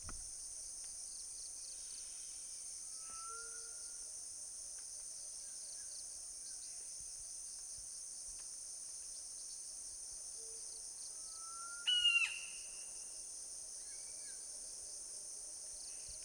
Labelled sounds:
White-bellied Woodpecker (Dryocopus javensis)
- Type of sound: call
- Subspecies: multilunatus
- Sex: male
- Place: PICOP, Bislig, Mindanao, Philippines
- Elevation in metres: 160
- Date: 2016-02-18 07:30
- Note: Single contact call from a high snag in large clearing in degarded forest. Recording not modified